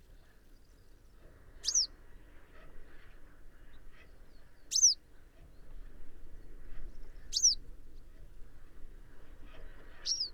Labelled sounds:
Western Yellow Wagtail (Motacilla flava)